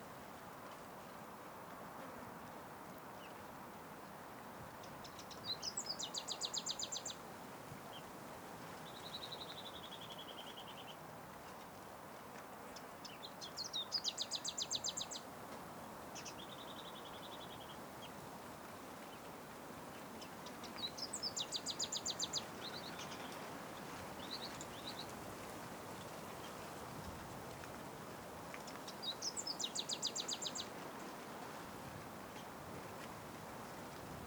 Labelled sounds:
Variable Sunbird (Cinnyris venustus)
- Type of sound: alarm call, song
- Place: Caio, Cacheu, Guinea-Bissau
- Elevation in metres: 0
- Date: 2020-01-16 13:20